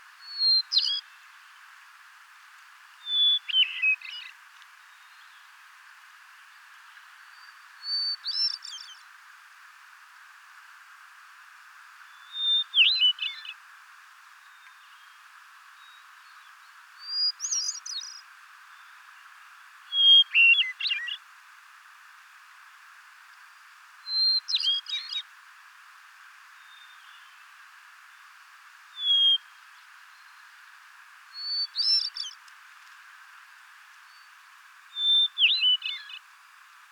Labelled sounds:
Hermit Thrush (Catharus guttatus)
- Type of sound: song